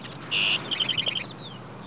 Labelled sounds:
Black-throated Sparrow (Amphispiza bilineata)
- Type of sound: song
- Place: Stateline Road, near Portal, Arizona, United States
- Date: 1992-06-22